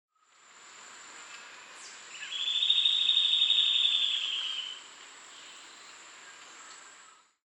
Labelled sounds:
Guianan Woodcreeper (Lepidocolaptes albolineatus)
- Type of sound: song
- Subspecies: albolineatus
- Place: Mozeskreek area, W Suriname, Suriname
- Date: 2014-03-10 12:30